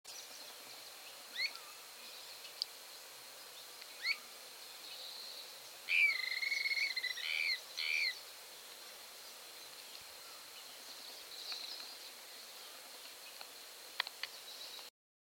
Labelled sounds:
Swainson's Flycatcher (Myiarchus swainsoni)
- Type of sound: song
- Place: Belo Oriente, Minas Gerais, Brazil
- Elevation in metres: 260
- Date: 2013-10-01 14:00